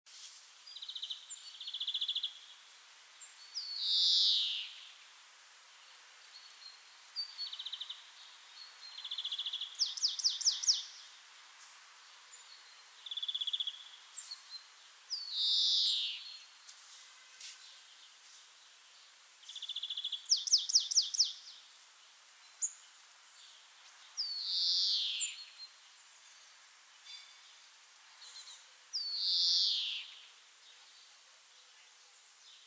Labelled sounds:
European Greenfinch (Chloris chloris)
- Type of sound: song
- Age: adult
- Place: D, B, Spandau, Wröhmännerpark, Germany
- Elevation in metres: 30
- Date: 2020-07-30 19:21
- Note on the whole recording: Urban backyard near "Wröhmännerpark"